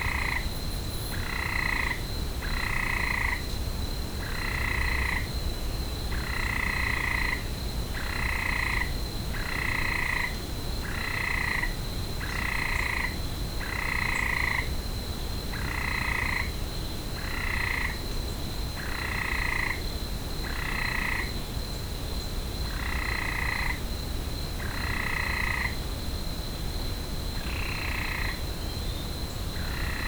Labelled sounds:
Stiles's Tapaculo (Scytalopus stilesi)